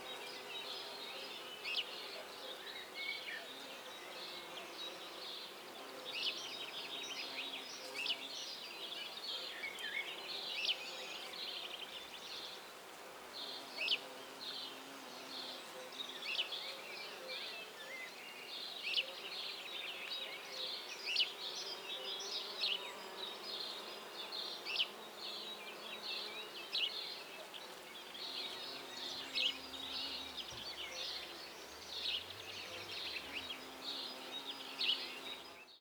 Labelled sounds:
Italian Sparrow (Passer italiae)
- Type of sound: alarm call, song
- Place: Les Ferres, Alpes-Maritimes, Provence-Alpes-Côte d'Azur, France
- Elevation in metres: 550
- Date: 2015-05-08 14:00